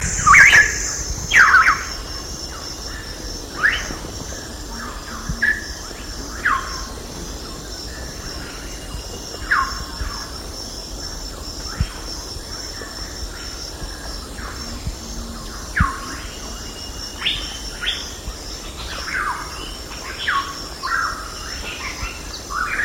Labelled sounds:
Northern Variable Pitohui (Pitohui kirhocephalus)
- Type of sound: song
- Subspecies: meyeri
- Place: Waropen Atas, Papua, Indonesia
- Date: 2007-04-29 05:40